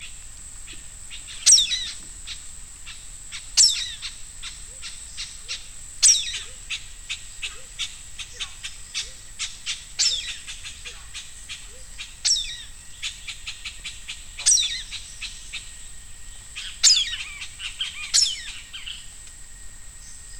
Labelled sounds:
Groove-billed Ani (Crotophaga sulcirostris)
- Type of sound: call
- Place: Caño Colorado, Monagas 0 -, Venezuela
- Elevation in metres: 20
- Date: 1993-10-17